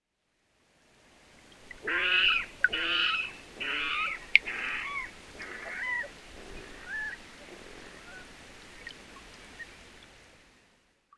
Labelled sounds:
Water Rail (Rallus aquaticus)
- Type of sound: song
- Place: Maldon District (near Tolleshunt D'Arcy), Essex, England, United Kingdom
- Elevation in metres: 10
- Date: 2014-06-23 07:00